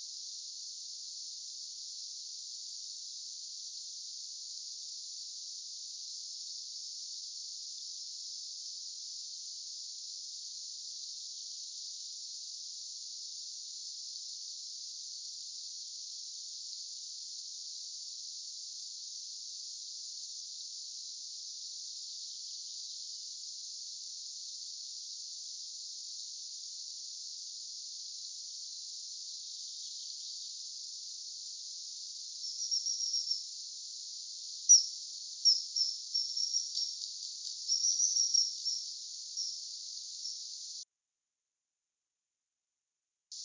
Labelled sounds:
Common Kingfisher (Alcedo atthis)
- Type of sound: call